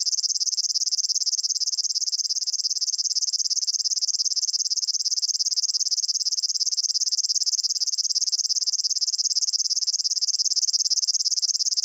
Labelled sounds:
River Warbler (Locustella fluviatilis)
- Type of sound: song